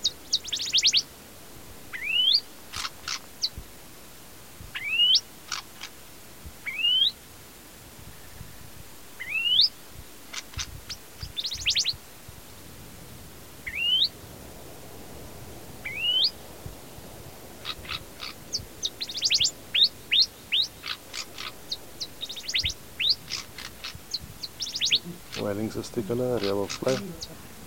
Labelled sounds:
Wailing Cisticola (Cisticola lais)